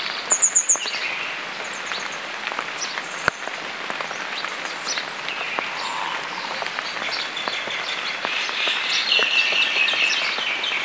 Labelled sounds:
Common Myna (Acridotheres tristis)